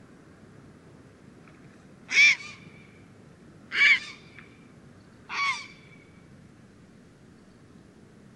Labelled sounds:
Grey Heron (Ardea cinerea)
- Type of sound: nocturnal flight call
- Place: Ballyvoge, Cork, County Cork, Ireland
- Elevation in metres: 50
- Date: 2022-05-21 02:00